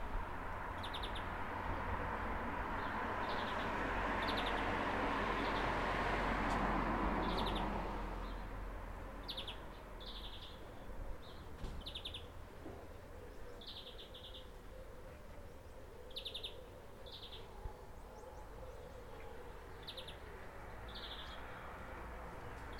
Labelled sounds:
European Greenfinch (Chloris chloris)
- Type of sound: call